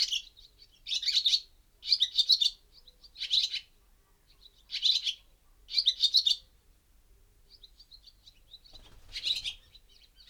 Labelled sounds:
Barn Swallow (Hirundo rustica)
- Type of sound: song